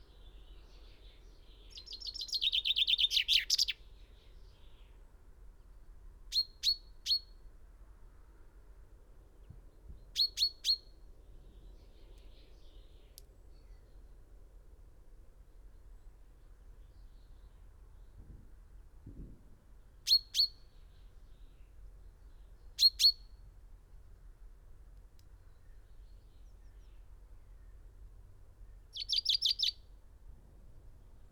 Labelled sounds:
Common Chaffinch (Fringilla coelebs)